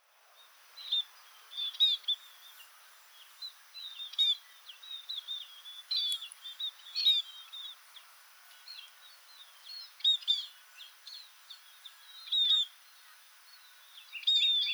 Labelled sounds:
Scaly-breasted Munia (Lonchura punctulata)
- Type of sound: call
- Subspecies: topela
- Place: Hat Don Chan, Vientiane Prefecture, Laos
- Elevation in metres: 160
- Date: 2020-04-13 06:45
- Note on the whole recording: Contact calls by a small flock perched in bushes